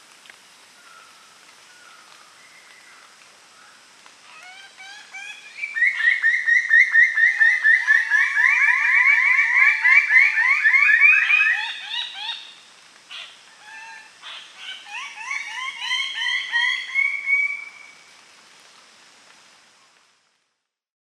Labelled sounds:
Lesser Bird-of-paradise (Paradisaea minor)
- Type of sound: song